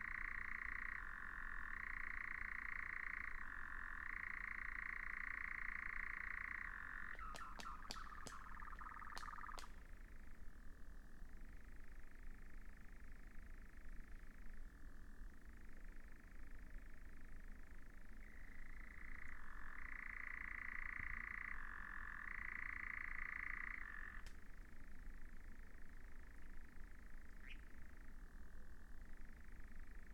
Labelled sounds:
European Nightjar (Caprimulgus europaeus)